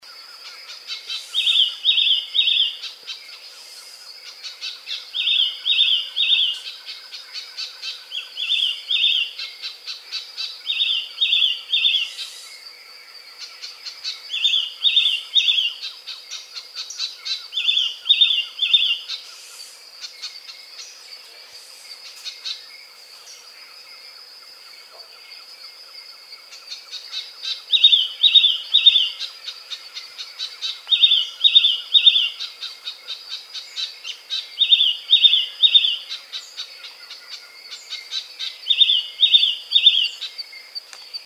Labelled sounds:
Grey-eyed Greenlet (Hylophilus amaurocephalus)
- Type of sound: song
- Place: Araripe National Forest, Crato, Ceará State, Brazil
- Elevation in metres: 950
- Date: 2006-01-09 05:45